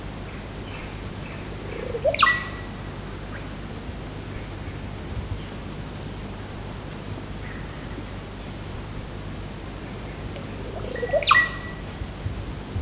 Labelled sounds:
Russet-backed Oropendola (Psarocolius angustifrons)
- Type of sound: song
- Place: Cocha Cashu Biological Station, Manu National Park, Peru
- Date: 2001-08-25
- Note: two songs. Habitat: Evergreen lowland forest, Flood plain forest. Ref: CC4A151